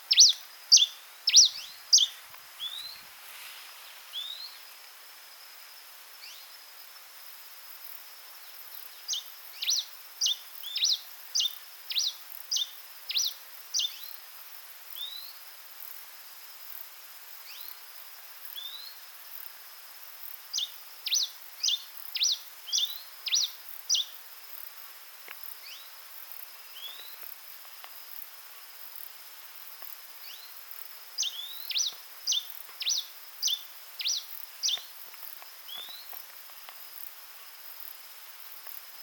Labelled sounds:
Grey Pileated Finch (Coryphospingus pileatus)
- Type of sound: call